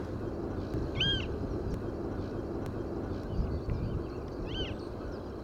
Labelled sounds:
Western Marsh Harrier (Circus aeruginosus)
- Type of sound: call
- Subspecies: aeruginosus
- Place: Lexmond, Vijfheerenlanden, Utrecht, Netherlands
- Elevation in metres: 0
- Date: 2022-04-16 10:20